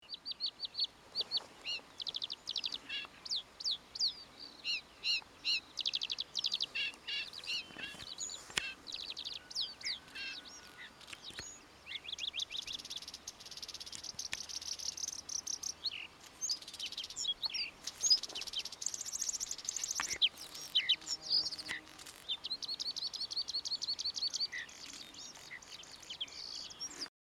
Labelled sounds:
Bluethroat (Luscinia svecica)
- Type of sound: song
- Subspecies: volgae
- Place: Toky, Pidvolochys'kyi district, Ternopil's'ka oblast, Ukraine
- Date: 2019-04-29 12:48